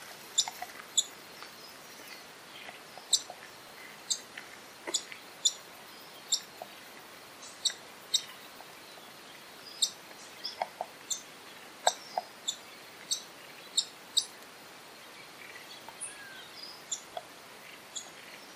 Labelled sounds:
Mottle-cheeked Tyrannulet (Phylloscartes ventralis)
- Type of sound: call
- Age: adult
- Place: Estrada Ribeirão do Tigre, Rio dos Cedros, Santa Catarina, Brazil
- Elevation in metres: 650
- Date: 2022-05-14 7:39